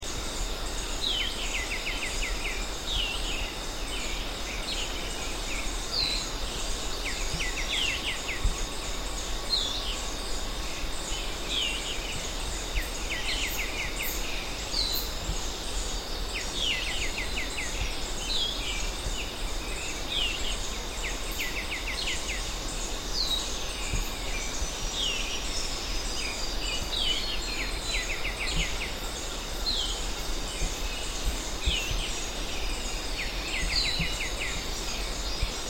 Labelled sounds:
Greenish Elaenia (Myiopagis viridicata)
- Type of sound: song
- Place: Rio Carreiro, Dois Lajeados, Rio Grande do Sul, Brazil
- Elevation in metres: 150
- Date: 2008-12-07